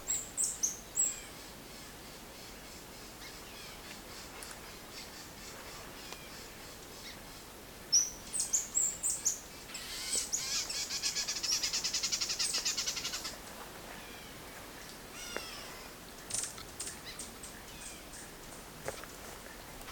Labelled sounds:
White-bellied Emerald (Chlorestes candida)
- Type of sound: song
- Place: Tikal National Park, old airstrip, Peten, Guatemala
- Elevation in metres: 240
- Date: 2016-12-18 08:00